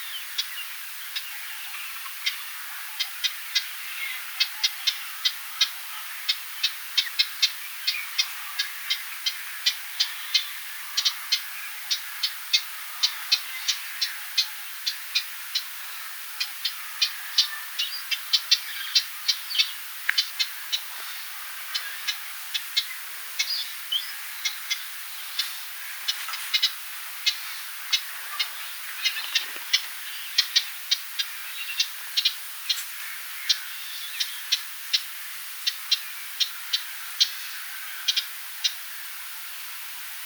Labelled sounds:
Western Olivaceous Warbler (Iduna opaca)
- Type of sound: call